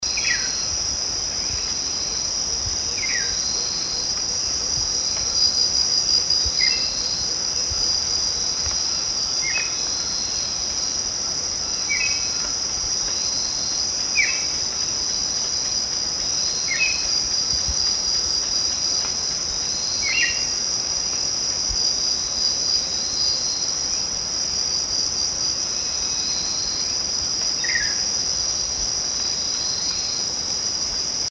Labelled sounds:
Yellow-bibbed Lory (Lorius chlorocercus)
- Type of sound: call
- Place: lower Baranaigasi Ridge, Makira, Solomon Islands
- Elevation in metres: 350
- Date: 2006-12-09 05:40